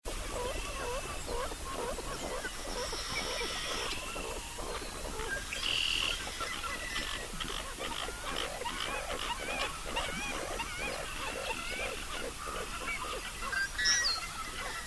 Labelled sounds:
American Coot (Fulica americana)
- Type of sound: call
- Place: Sasman No. 336 (near Margo), Division No. 10, Saskatchewan, Canada
- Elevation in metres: 550
- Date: 2013-05-16 05:00